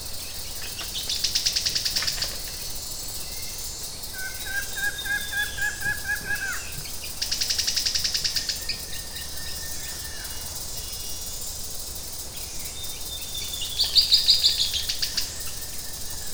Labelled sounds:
Rufous-rumped Foliage-gleaner (Philydor erythrocercum)
- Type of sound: song